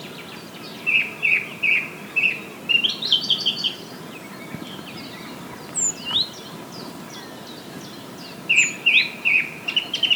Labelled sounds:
Song Thrush (Turdus philomelos)
- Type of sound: song